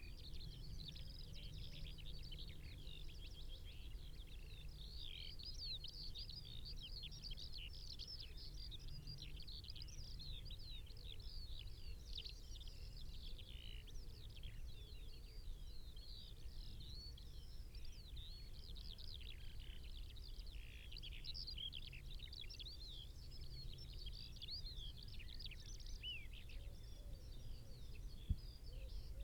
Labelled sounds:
Eurasian Skylark (Alauda arvensis)
- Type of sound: song